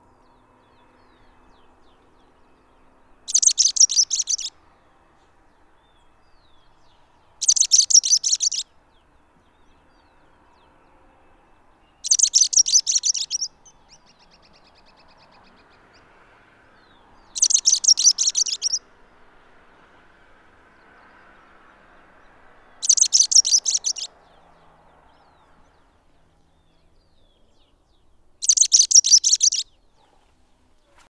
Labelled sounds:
Black-throated Flowerpiercer (Diglossa brunneiventris)
- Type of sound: song